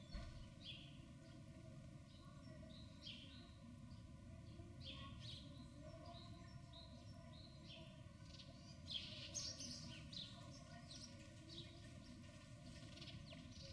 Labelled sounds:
House Sparrow (Passer domesticus)